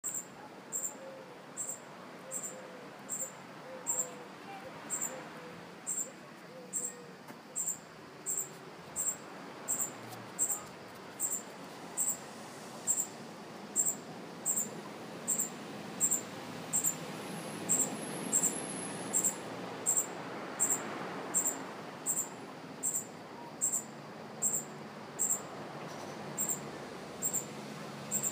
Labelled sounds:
Spotted Flycatcher (Muscicapa striata)
- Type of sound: begging call
- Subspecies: striata
- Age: juvenile
- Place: Sori, Città Metropolitana di Genova, Liguria, Italy
- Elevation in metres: 0
- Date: 2016-08-02 15:30